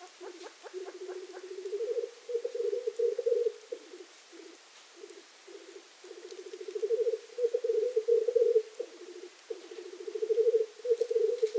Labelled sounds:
Black Grouse (Lyrurus tetrix)